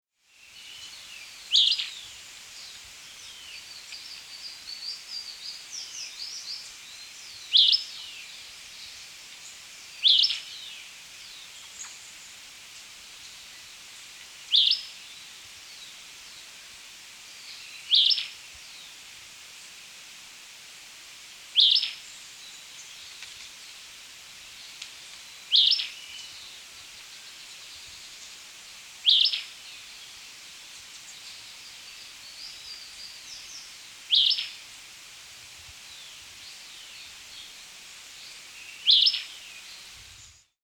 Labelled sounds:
Sierran Elaenia (Elaenia pallatangae)
- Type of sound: dawn song
- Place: R.N. Rio Blanco, Caldas, Colombia
- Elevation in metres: 2600
- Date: 2009-12-30 07:00